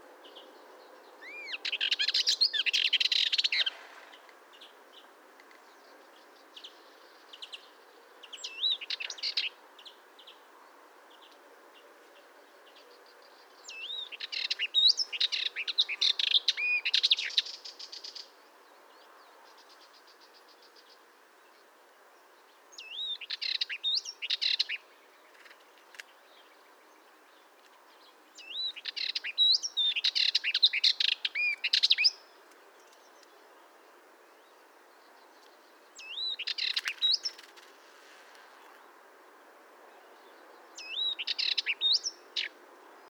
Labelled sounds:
Sardinian Warbler (Curruca melanocephala)
- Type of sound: song